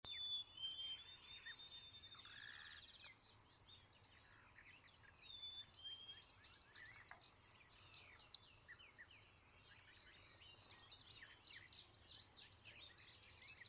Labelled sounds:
Blackpoll Warbler (Setophaga striata)
- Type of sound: call, flight call, song
- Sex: male
- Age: adult
- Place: Midewin Tallgrass Prairie, Will County, Illinois, United States
- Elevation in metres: 190
- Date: 2022-05-15 05:33
- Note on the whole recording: Singing while foraging and preening, between approximately five and eight meters above ground